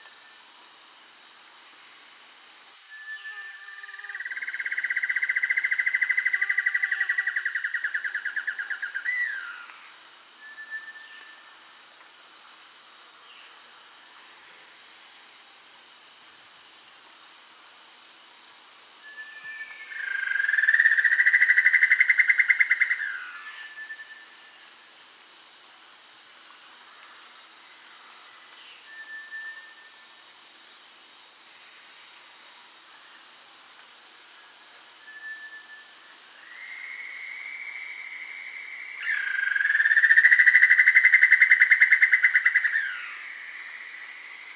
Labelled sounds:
Cinnamon-throated Woodcreeper (Dendrexetastes rufigula)
- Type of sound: song